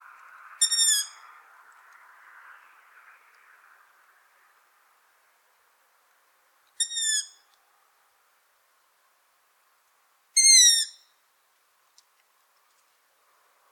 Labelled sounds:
Long-eared Owl (Asio otus)
- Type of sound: call (juv)
- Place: Cham ZG, Switzerland
- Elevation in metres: 442
- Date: 2010-07-08 03:40
- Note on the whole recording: calls of 3 older juveniles (plumage almost inseperable from adult)